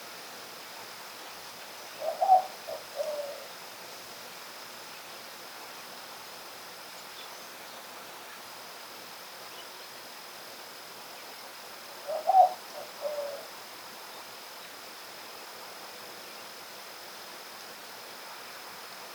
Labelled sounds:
White-winged Dove (Zenaida asiatica)
- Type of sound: song
- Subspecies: asiatica
- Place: Avon Park, Highlands County, Florida, United States
- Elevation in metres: 50
- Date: 2017-01-22 07:00
- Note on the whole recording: Natural vocalizations Recorded using Nokia Lumia 635 with Audio Recorder HiFi app; edited with Audacity: high-pass filter, noise reduction, and volume amplification Overcast, light wind, 21°C